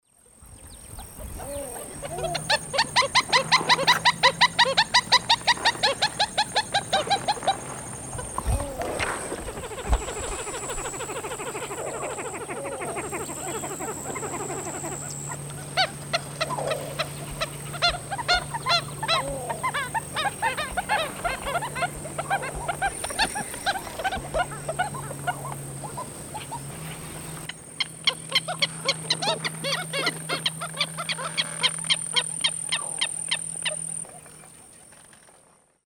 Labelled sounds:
Wattled Jacana (Jacana jacana)
- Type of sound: call, various calls
- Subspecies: scapularis
- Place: Manabí: La Segua marsh (Chone lakes), Ecuador
- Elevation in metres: 20